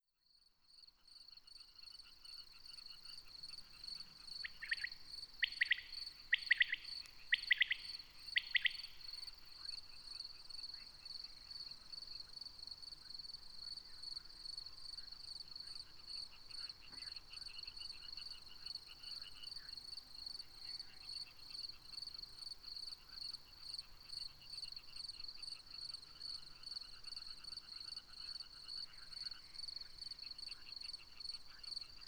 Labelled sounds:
Common Quail (Coturnix coturnix)
- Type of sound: song
- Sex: male
- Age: adult
- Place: Unterwassermatten, Ortenaukreis, Baden-Württemberg, Germany
- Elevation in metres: 150
- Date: 2022-06-05 22:02